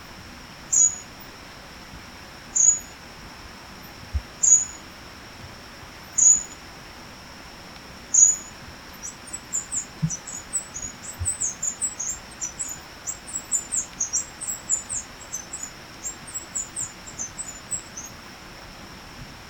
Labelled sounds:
Elegant Sunbird (Aethopyga duyvenbodei)
- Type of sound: call, song
- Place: Gunung Sahendaruman, Kepulauan Sangihe, North Sulawesi, Indonesia
- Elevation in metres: 850
- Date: 2017-03-27 14:00